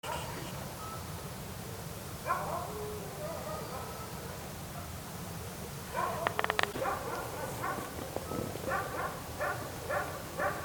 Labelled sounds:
Long-eared Owl (Asio otus)
- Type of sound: song
- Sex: male
- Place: Zhualy District, Jambyl Province, Kazakhstan
- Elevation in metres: 2100
- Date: 2014-05-14 00:30